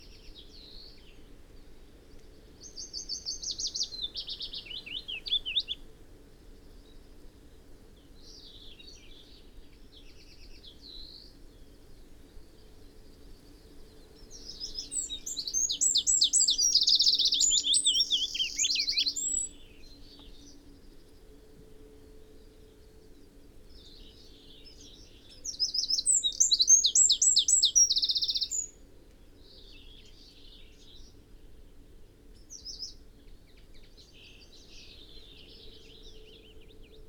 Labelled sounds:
Willow Warbler (Phylloscopus trochilus)
- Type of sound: song
- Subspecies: trochilus
- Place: Ryedale District (near West Heslerton), North Yorkshire, England, United Kingdom
- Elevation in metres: 140
- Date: 2019-06-05 05:13